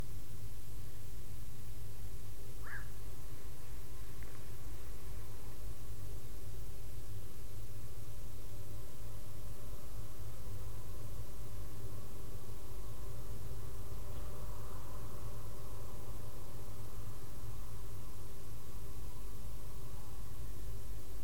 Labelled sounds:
Black-crowned Night Heron (Nycticorax nycticorax)
- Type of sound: flight call, nocturnal flight call
- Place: Great Britain (near Hunmanby), North Yorkshire, England, United Kingdom
- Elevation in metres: 60
- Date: 2022-05-20 03:17
- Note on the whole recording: Single clear call at start then series of calls from 40 seconds